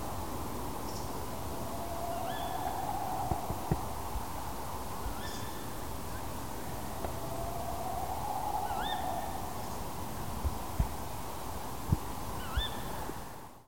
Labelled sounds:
Tawny Owl (Strix aluco)
- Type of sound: xylophone